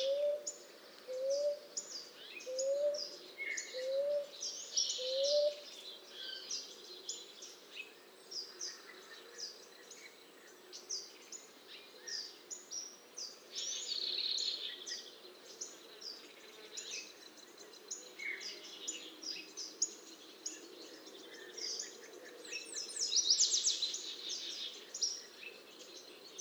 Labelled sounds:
Common Ground Dove (Columbina passerina)
- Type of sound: song